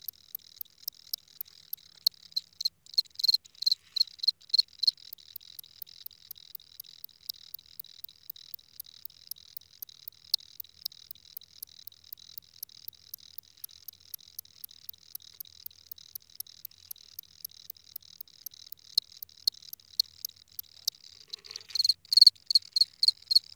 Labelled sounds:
Field Cricket (Gryllus campestris)
- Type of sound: courtship song